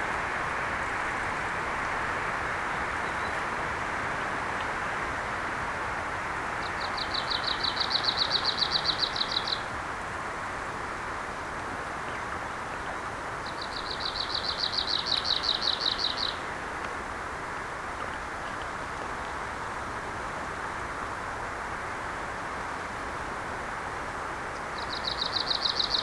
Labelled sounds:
Arctic Warbler (Phylloscopus borealis)
- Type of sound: song